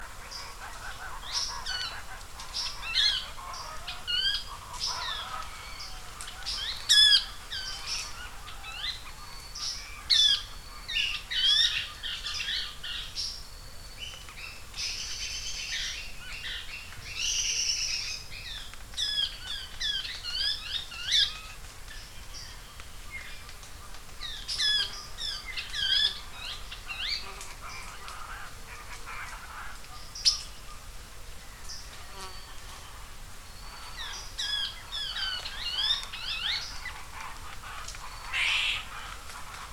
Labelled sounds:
White-lored Spinetail (Synallaxis albilora)
- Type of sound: song
- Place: Pantanal, Pixaim area, Mato Grosso, Brazil
- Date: 2005-07-30 08:30
- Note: ID certainty 100%. (Archiv. tape 378 side A track 24 seq. A)